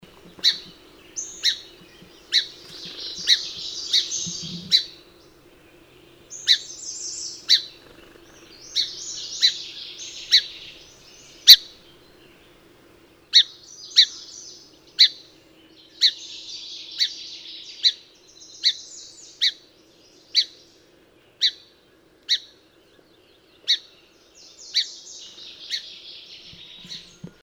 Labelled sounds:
Song Sparrow (Melospiza melodia)
- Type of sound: call
- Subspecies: inexspectata
- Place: Tyhee Lake Provincial Park, near Telkwa, British Columbia, Canada
- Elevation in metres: 500
- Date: 2014-06-22 05:07